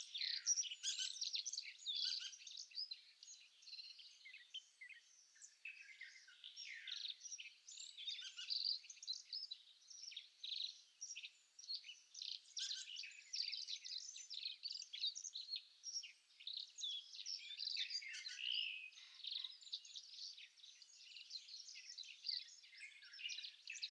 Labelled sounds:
Black-faced Bunting (Emberiza spodocephala)
- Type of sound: subsong